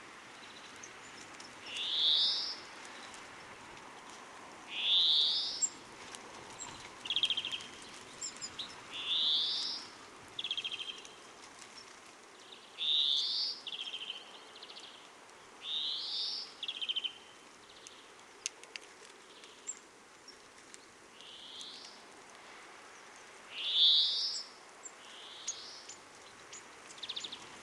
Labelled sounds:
European Greenfinch (Chloris chloris)
- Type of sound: call